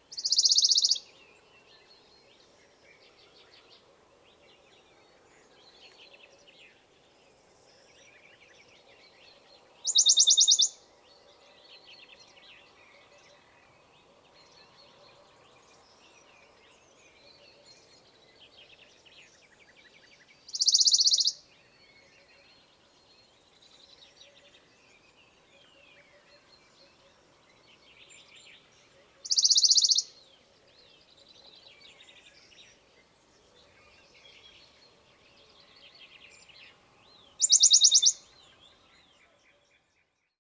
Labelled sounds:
Western Bonelli's Warbler (Phylloscopus bonelli)
- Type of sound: song